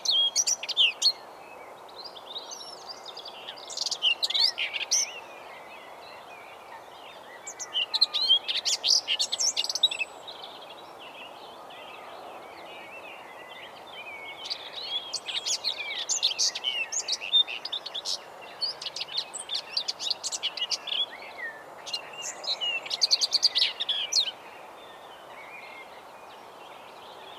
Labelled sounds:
Common Whitethroat (Curruca communis)